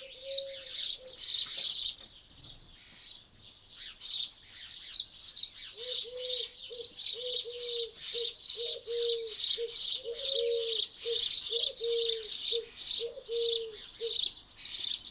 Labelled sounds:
House Sparrow (Passer domesticus)
- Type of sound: call